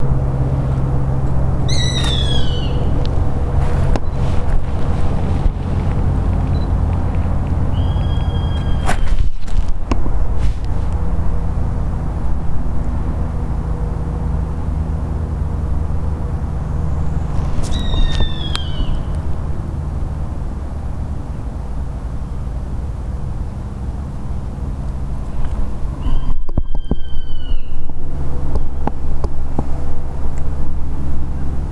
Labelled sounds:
Short-tailed Hawk (Buteo brachyurus)
- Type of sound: flight call
- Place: Sugar Mill Ruins, New Smyrna Beach, Volusia County, Florida, United States
- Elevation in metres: 0
- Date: 2023-02-14 10:00
- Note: Identification of mystery recordings XC780440 and XC780441 of these same birds confirmed by Nathan Pieplow. This is one of five longer recordings. This one is a short unmodified recording. Forested nature trail behind Sugar Mill ruins. Hawks heard before I was able to see them, and it sounded like a pair, two voices, one higher pitched than the other. They were flying in circles above the forest, which was too dense to allow a good look or photo. I just got glimpses of a mostly black bird with buteo-shaped wings, tapered wing tips and a lot of white near the wing tips. Songbirds in the forest immediately responded to the hawk voices with alarm calls. A Red-shouldered Hawk could be heard calling back from the opposite side of the forest. The hawk calls continued for more than 10 minutes. Short-tailed Hawk photographed at Orlando Wetlands Park, less than an hour away, by another birder on 2/7/23; photo submitted to eBird, but that hawk was light phase